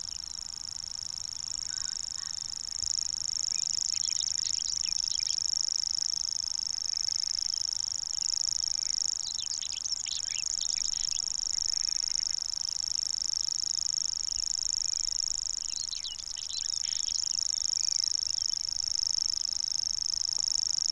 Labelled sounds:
Common Grasshopper Warbler (Locustella naevia)
- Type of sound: song